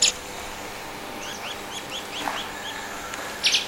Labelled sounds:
Streaked Spiderhunter (Arachnothera magna)
- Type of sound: call
- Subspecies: pagodarum
- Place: Fraser's Hill, Pahang, Malaysia
- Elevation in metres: 1200
- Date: 2013-09-11 14:00